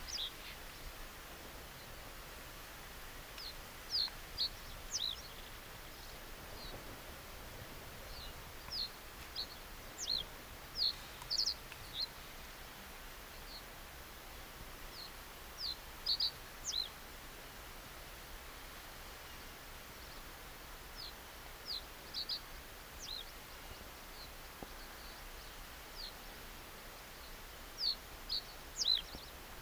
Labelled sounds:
Common Reed Bunting (Emberiza schoeniclus)
- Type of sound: song
- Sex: male
- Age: adult
- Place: Hâble Ault (near Cayeux-sur-Mer), Somme, Hauts-de-France, France
- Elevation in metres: 0
- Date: 2021-07-12 20:11